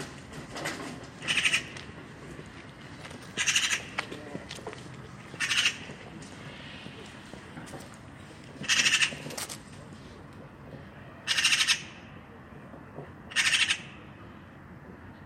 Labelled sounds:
Eurasian Magpie (Pica pica)
- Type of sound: alarm call